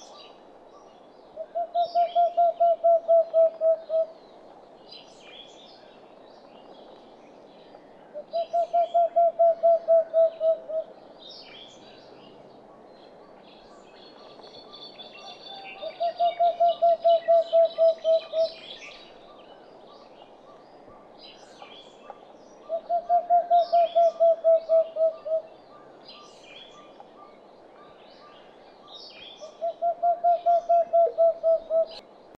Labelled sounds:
Whiskered Screech Owl (Megascops trichopsis)
- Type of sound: song